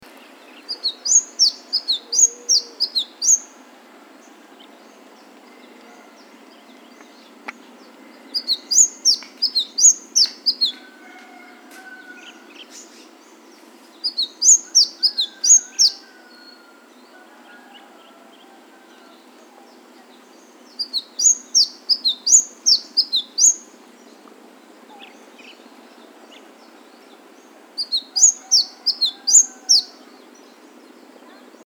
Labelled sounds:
Flame-breasted Sunbird (Cinnyris solaris)
- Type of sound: song
- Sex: male
- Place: Flores, near Labuanbajo, Indonesia
- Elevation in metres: 10
- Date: 2012-08-16 06:50
- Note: In a wooded hotel garden. Probably same bird as XC121479